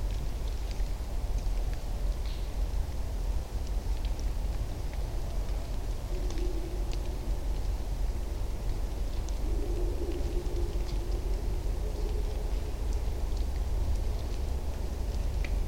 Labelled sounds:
Ural Owl (Strix uralensis)
- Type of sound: song